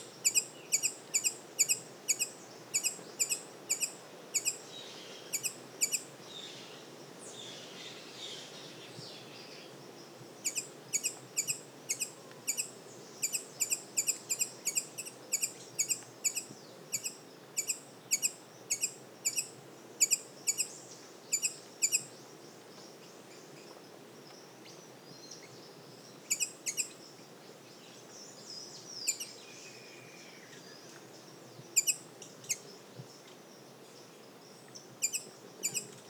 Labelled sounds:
Versicolored Emerald (Chrysuronia versicolor)
- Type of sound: song
- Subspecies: nitidifrons
- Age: adult
- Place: Mata da torre, Brazil
- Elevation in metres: 1100
- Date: 2023-09-16 10:22